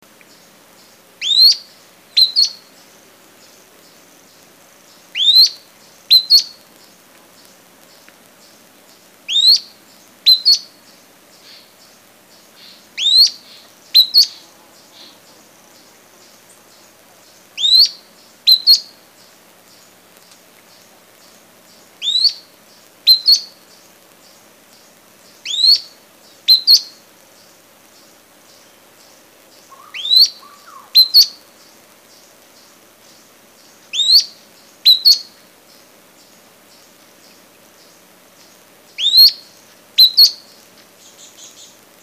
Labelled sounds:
Grey-bellied Spinetail (Synallaxis cinerascens)
- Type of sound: song
- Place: Fazenda Cerro das Flores, Bocaiúva do Sul, PR, Brazil
- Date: 2009-08-26